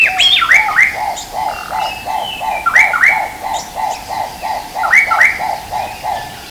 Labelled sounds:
Livingstone's Turaco (Tauraco livingstonii)
- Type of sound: song
- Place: Chervemba-area_unspecified_meters, Ndundulu Forest, Udzungwa Mts, Tanzania
- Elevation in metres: 2130
- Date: 1991-09-06
- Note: Time not noted but between 0630 and 0715 AM. Moreau's subbird faint calls at 0:01.21 and at 0:03.59 (two calls from two birds)